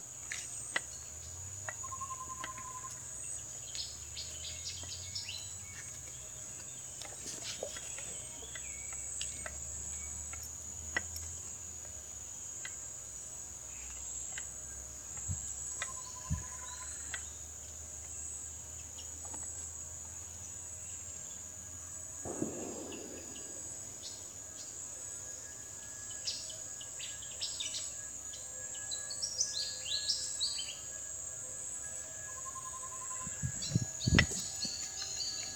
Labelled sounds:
Chestnut-winged Babbler (Cyanoderma erythropterum)
- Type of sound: song
- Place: Larut Dan Matang, Perak, Malaysia
- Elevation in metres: 10
- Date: 2015-06-15 10:00
- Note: Noise reduced with Audacity Habitat: Artificially planted mangrove forest at Nature Education Centre (free from silvicultural management and high mangrove tree species richness, the area is located more land inwards)